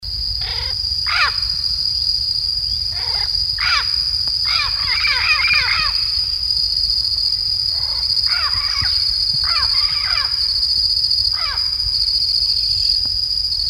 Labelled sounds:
Turquoise-fronted Amazon (Amazona aestiva)
- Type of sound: flight call
- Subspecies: xanthopteryx
- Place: Salta: Pacha K'Anchay, entrance road to PN El Rey, Argentina
- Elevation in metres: 830
- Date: 2019-01-27 07:55